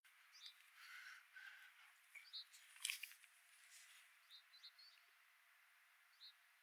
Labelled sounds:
Twite (Linaria flavirostris)
- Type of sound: call
- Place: Zeebrugge Voorhaven Westdam, Belgium
- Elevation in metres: 10
- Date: 2021-10-24 09:05